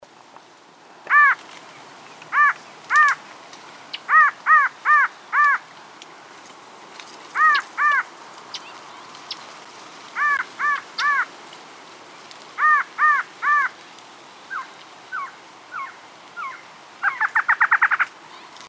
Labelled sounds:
Planalto Slaty Antshrike (Thamnophilus pelzelni)
- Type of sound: Calls C and D and song
- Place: Chapada do Araripe. National Forest above Barbalha, Brazil
- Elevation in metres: 900
- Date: 2001-11-15 07:44
- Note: Caatinga. Pair